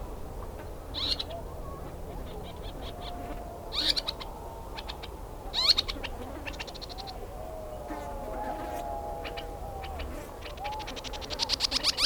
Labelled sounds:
Scissor-tailed Kite (Chelictinia riocourii)